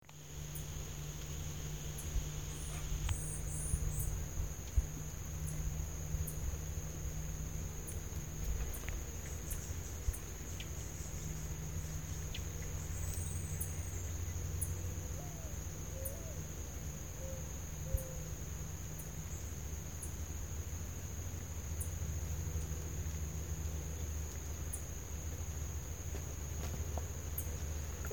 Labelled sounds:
Zapata Sparrow (Torreornis inexpectata)
- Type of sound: call
- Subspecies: inexpectata
- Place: Cienaga de Zapata, Matanzas, Cuba
- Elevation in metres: 10
- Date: 2018-10-22 08:11